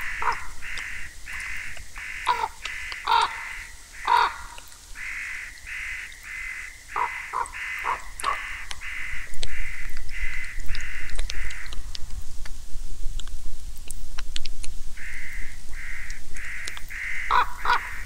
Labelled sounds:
Northern Raven (Corvus corax)
- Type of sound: call